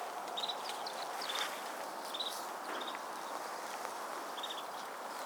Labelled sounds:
Snow Bunting (Plectrophenax nivalis)
- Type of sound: flight call
- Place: Kortrijk, West Flanders, Flanders, Belgium
- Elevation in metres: 50
- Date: 2014-10-27 10:48